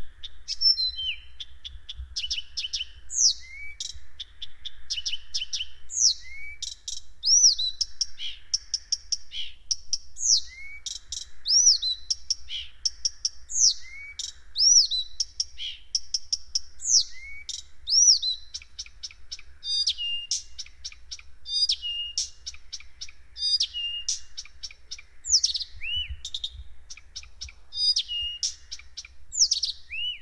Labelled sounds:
Blyth's Reed Warbler (Acrocephalus dumetorum)